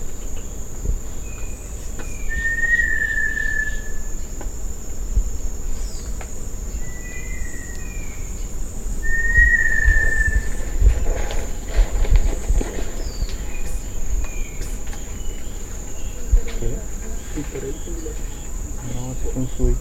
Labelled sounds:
Little Tinamou (Crypturellus soui)
- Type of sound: song